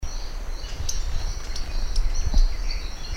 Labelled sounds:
Whiskered Myiobius (Myiobius barbatus)
- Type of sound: call
- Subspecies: mastacalis
- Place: Reserva Natural Salto Morato, Guaraqueçaba, Paraná, Brazil
- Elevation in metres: 150
- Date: 2005-10-08